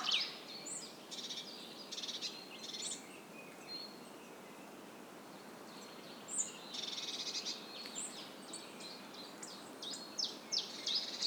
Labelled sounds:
Great Spotted Woodpecker (Dendrocopos major)
- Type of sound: drumming